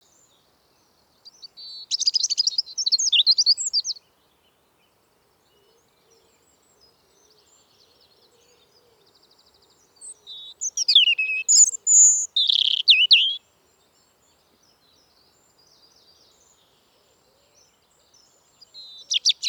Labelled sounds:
European Robin (Erithacus rubecula)
- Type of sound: song
- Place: Kielder Forest, Northumberland, England, United Kingdom
- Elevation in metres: 200
- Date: 1992-04-24 06:00
- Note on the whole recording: unprocessed